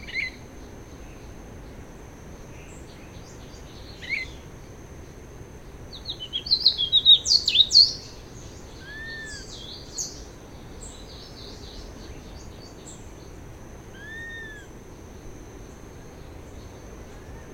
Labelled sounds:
Mangrove Warbler (Setophaga petechia)
- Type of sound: song